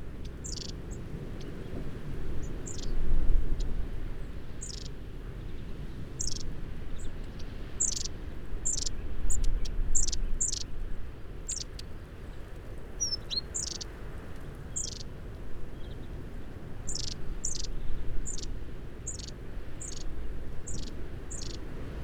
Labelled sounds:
Long-tailed Tit (Aegithalos caudatus)
- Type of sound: call